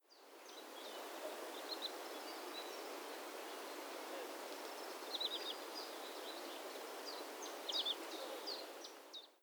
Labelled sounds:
Wood Sandpiper (Tringa glareola)
- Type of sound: flight call
- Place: Gmina Wyry (near Wyry), Powiat mikołowski, śląskie, Poland
- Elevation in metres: 260
- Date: 2020-05-07 19:23